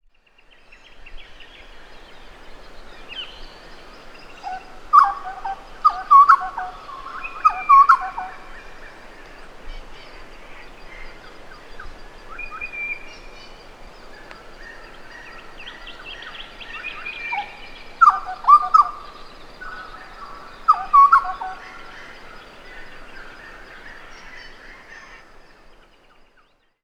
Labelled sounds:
Pied Butcherbird (Cracticus nigrogularis)
- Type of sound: song
- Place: Davies Creek National Park (near Koah), Mareeba Shire, Queensland, Australia
- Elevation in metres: 550
- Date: 2012-05-20 16:00